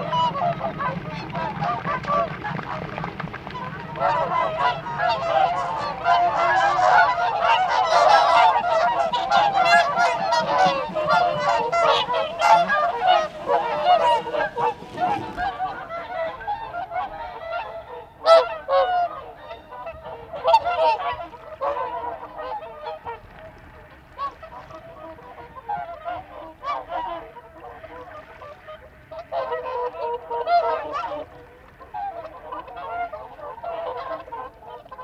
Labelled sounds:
Whooper Swan (Cygnus cygnus)